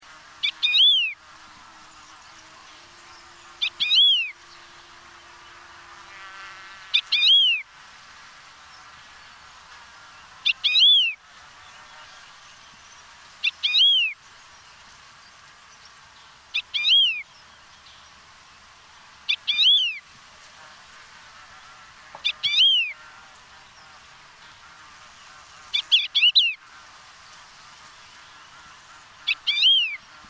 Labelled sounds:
Thekla's Lark (Galerida theklae)
- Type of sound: call
- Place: L'Anoia (near Rubió), Barcelona, Catalonia, Spain
- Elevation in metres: 750
- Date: 2016-06-07 09:27